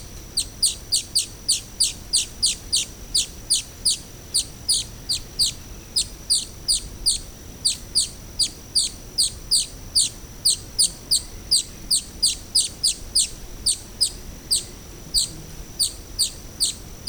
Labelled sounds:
Dusky-tailed Antbird (Drymophila malura)
- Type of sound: call
- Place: Campo Mourão, Paraná, Brazil
- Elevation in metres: 650
- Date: 2016-05-08 09:00
- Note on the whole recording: Vocalização após playback. Provavelmente agressiva